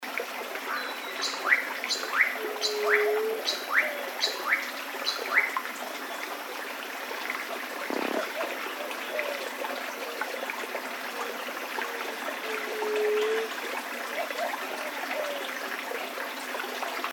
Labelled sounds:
White-tipped Dove (Leptotila verreauxi)
- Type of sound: song
- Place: Comayagua, Comayagua, Comayagua Department, Honduras
- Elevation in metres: 650
- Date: 2023-06-03 05:45
- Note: Birds recorded within the limits of Palmerola International Airport. Thorn second-growth forest